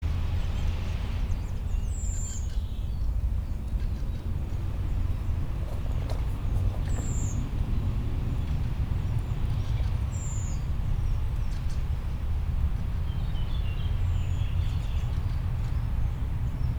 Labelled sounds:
Redwing (Turdus iliacus)
- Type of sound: call
- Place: Noyabrsk, Gorod Noyabr'sk, Yamalo-Nenetskiy, Russian Federation
- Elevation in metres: 120
- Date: 2018-05-28 07:00